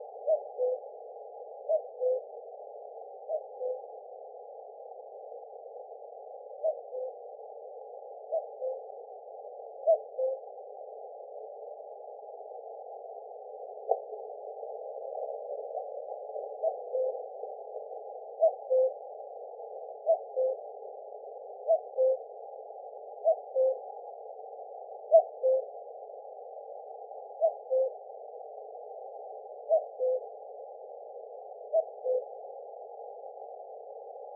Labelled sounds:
Common Cuckoo (Cuculus canorus)
- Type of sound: song
- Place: Brummen, Brummen, Gelderland, Netherlands
- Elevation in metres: 10
- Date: 2022-05-15 08:00